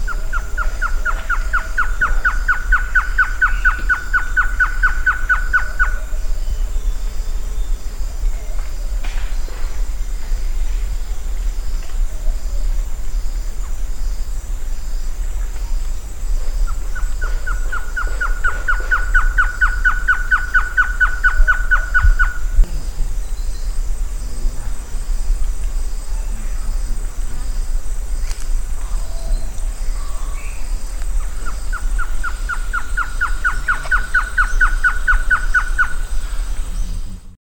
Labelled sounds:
Blue-crowned Trogon (Trogon curucui)
- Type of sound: Song